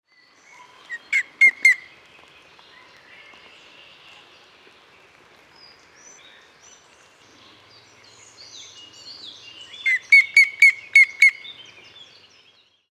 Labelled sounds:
Grey-headed Woodpecker (Picus canus)
- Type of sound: song
- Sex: female
- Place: Bialowieza, Poland
- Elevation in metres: 170
- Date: 2016-05-08 13:36